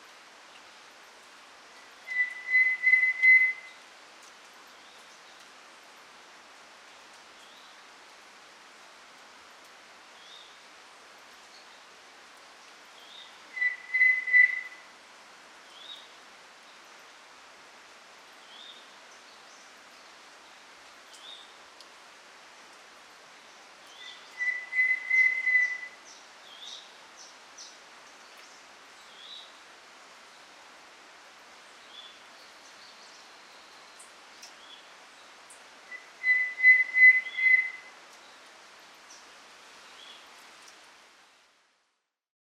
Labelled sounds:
Black Pitohui (Melanorectes nigrescens)
- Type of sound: call